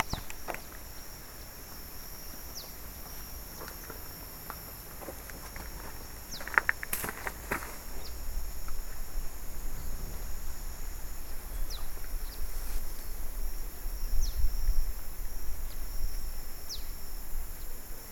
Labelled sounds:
White-thighed Swallow (Atticora tibialis)
- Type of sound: call
- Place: Wildsumaco, 5km NW Guagua Sumaco, Napo, Ecuador
- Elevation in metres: 1400
- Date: 2014-10-12 15:00